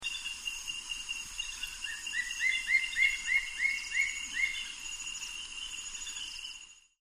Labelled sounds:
Spotted Honeyguide (Indicator maculatus)